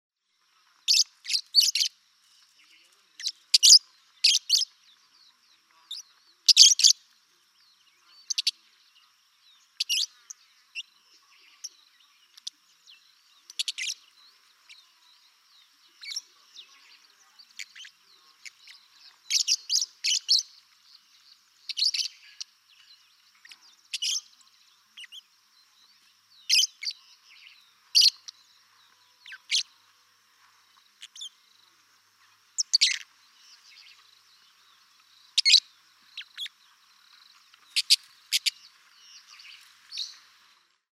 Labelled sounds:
Yellow-collared Lovebird (Agapornis personatus)
- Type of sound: call
- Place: Kilimanjaro Golf and Wildlife Estate, Usa River, Arusha, Tanzania
- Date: 2019-10-28 09:30